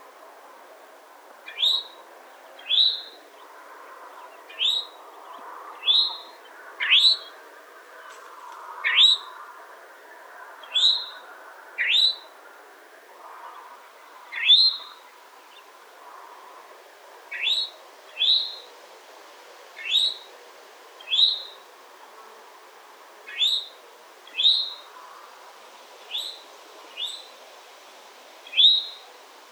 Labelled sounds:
Eastern Towhee (Pipilo erythrophthalmus)
- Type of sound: call